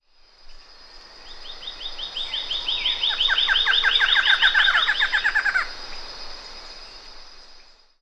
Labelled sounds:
Bar-crested Antshrike (Thamnophilus multistriatus)
- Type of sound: song
- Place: Laguna Tabacal, Colombia
- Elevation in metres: 1200